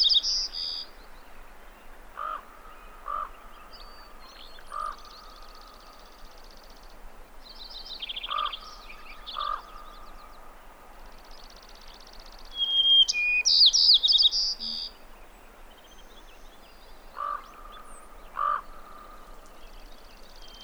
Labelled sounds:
White-crowned Sparrow (Zonotrichia leucophrys)
- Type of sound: song